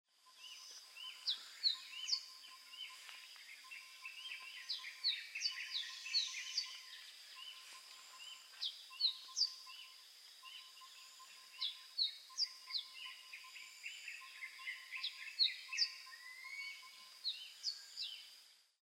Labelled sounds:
Green-throated Sunbird (Chalcomitra rubescens)
- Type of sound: song
- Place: The Neck, Bwindi NP, Kinkiizi, Kanungu, Western Region, Uganda
- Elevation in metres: 1500
- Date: 2015-02-28 16:05